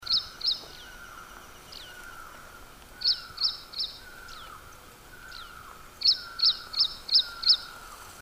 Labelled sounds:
Black-throated Prinia (Prinia atrogularis)
- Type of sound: song
- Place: Myanmar Mount Victoria, Myanmar
- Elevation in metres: 2500
- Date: 2011-01-16 11:30